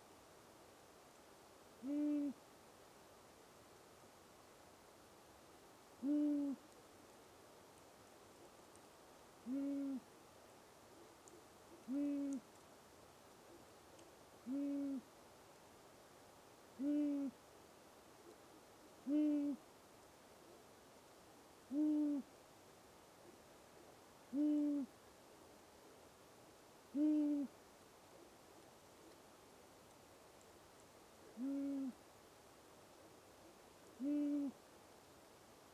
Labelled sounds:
Long-eared Owl (Asio otus)
- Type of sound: call